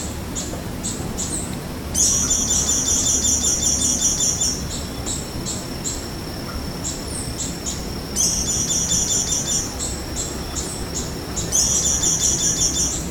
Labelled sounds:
White-throated Hummingbird (Leucochloris albicollis)
- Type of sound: song